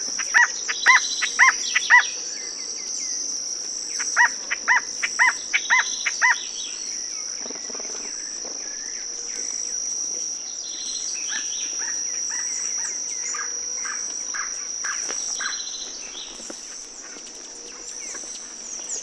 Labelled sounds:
Rio Branco Antbird (Cercomacra carbonaria)
- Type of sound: song